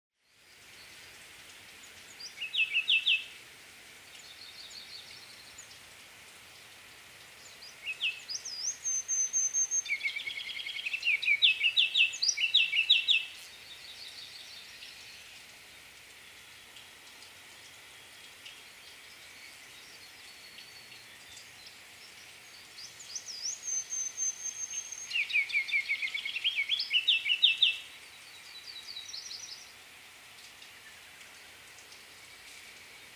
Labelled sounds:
Ruby-crowned Kinglet (Corthylio calendula)
- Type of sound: song
- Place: Whiteface Mountain toll road, New York, United States
- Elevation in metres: 1500
- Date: 2012-05-27 10:21